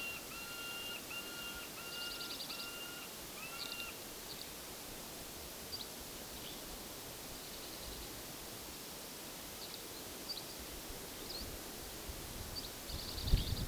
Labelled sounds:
Prairie Falcon (Falco mexicanus)
- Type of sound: call